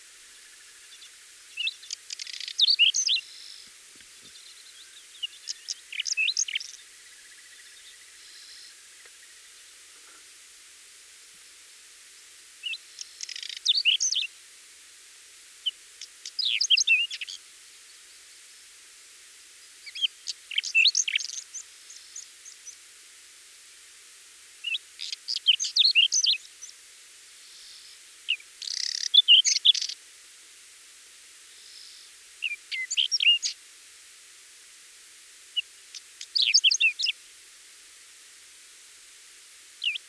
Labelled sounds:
Whinchat (Saxicola rubetra)
- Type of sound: call, song
- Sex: male
- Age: adult
- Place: Balsnes, Tromsø, Troms, Norway
- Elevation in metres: 0
- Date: 2023-06-10 17:00
- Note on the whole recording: Zoom F3 telinga 32bit float to 16bit in Audacity